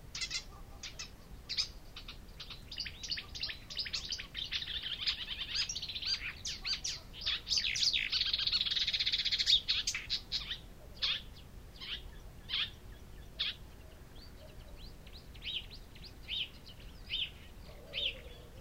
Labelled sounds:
Marsh Warbler (Acrocephalus palustris)
- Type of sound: song